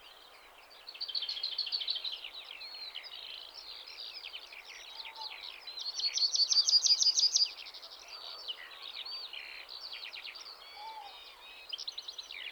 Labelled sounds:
Yellowhammer (Emberiza citrinella)
- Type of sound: song